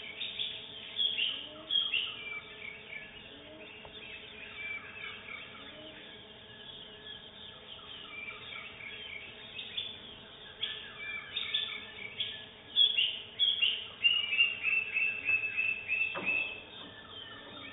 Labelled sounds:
Lemon Dove (Columba larvata)
- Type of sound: call